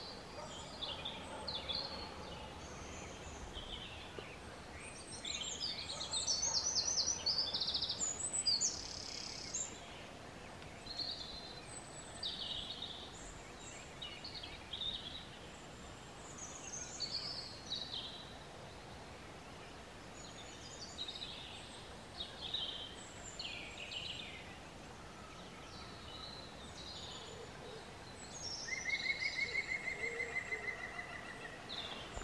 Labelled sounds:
European Green Woodpecker (Picus viridis)
- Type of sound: call